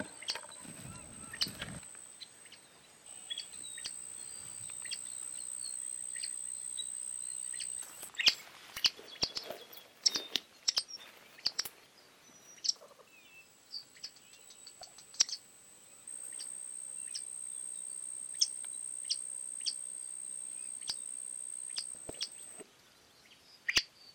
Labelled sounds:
Many-colored Rush Tyrant (Tachuris rubrigastra)
- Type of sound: call, song
- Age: adult
- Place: Mostardas, Mostardas, Rio Grande do Sul, Brazil
- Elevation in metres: 10
- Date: 2021-11-08 8:55